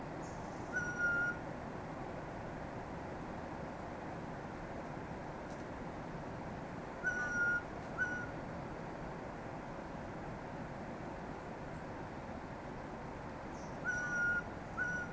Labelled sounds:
White-throated Antpitta (Grallaria albigula)
- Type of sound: song
- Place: 4.5km above Cock-of-the-Rock Lodge, Manu Road, Peru
- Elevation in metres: 1637
- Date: 2011-08-15 10:13
- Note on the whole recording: After playback. Distance to mic. 6m. Singing from on/very near ground. Previously seen at 1m. Note some single song notes, and longer first notes